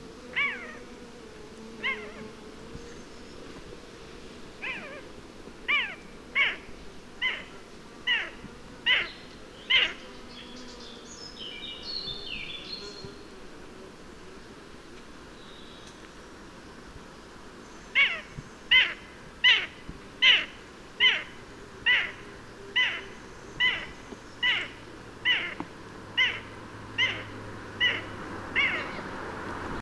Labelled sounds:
Eurasian Jay (Garrulus glandarius)
- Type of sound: call